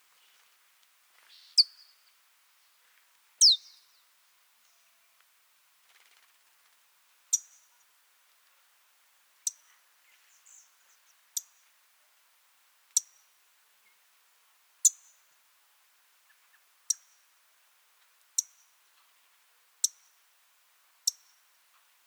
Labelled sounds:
Striped Sparrow (Oriturus superciliosus)
- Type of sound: call